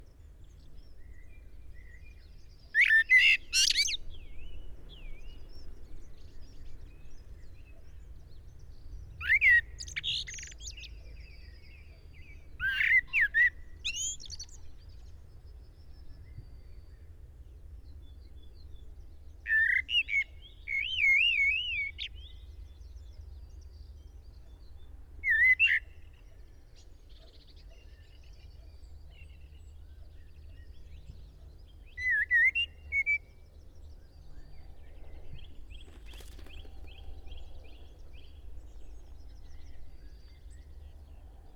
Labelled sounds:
Common Blackbird (Turdus merula)
- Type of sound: song
- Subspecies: merula
- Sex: male
- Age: adult
- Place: Ryedale District, (near Helperthorpe), North Yorkshire, England, United Kingdom
- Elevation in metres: 90
- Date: 2020-04-09 08:24